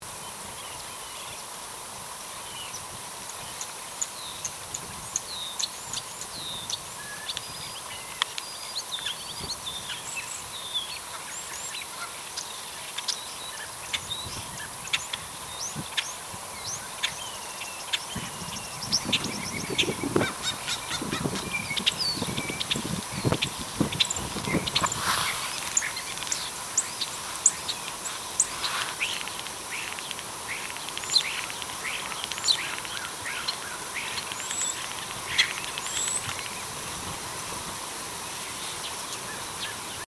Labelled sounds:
Common Starling (Sturnus vulgaris)
- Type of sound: imitation, song, mimicry/imitation
- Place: 10043 Sayersbrook Road, Washington County, Missouri, United States
- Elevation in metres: 280
- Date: 2021-01-24 11:30